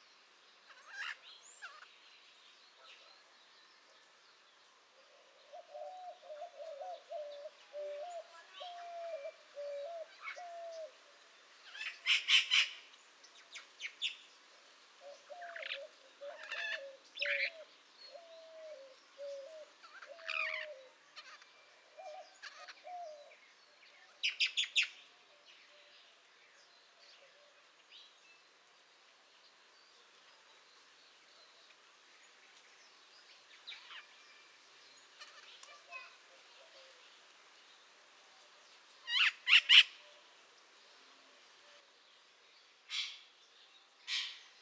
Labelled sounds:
White-fronted Amazon (Amazona albifrons)
- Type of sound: call